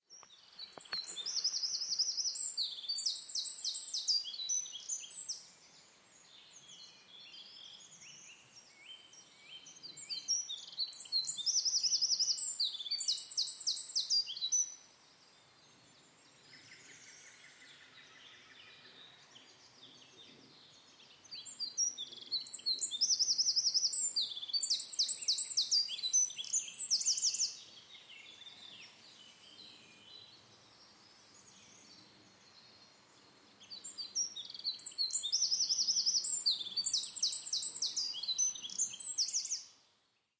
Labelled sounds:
Eurasian Wren (Troglodytes troglodytes)
- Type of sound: song
- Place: Plan-d'Aups-Sainte-Baume, Var, Provence-Alpes-Côte d'Azur, France
- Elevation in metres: 700
- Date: 2015-04-18 08:00